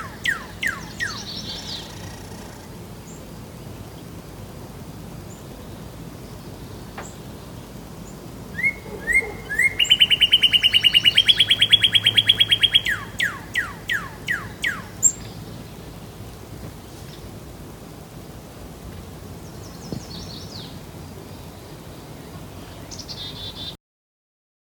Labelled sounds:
Northern Cardinal (Cardinalis cardinalis)
- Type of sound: song